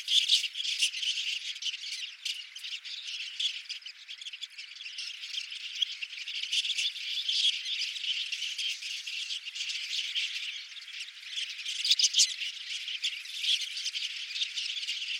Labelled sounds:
Purple Sandpiper (Calidris maritima)